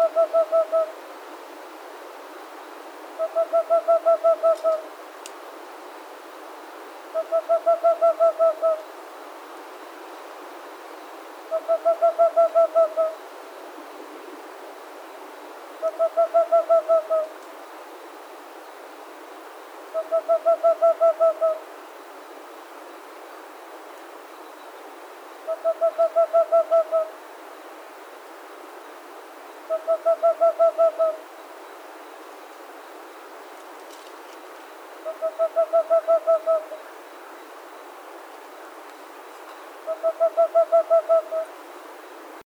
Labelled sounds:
Whiskered Screech Owl (Megascops trichopsis)